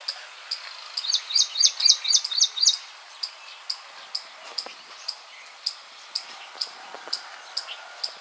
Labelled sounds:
Ashy Prinia (Prinia socialis)
- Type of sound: song
- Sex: male
- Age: adult
- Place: Sawai Madhopur, Bharatpur Division, Rajasthan, India
- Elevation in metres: 260
- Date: 2023-02-23 11:00
- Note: In garden of Heritage Haveli Hotel, outside Sawai Madhopur